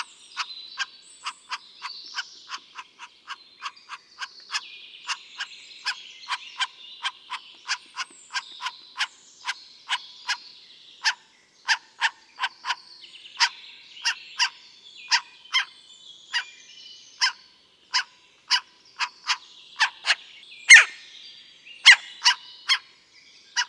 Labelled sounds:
European Green Woodpecker (Picus viridis)
- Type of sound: begging call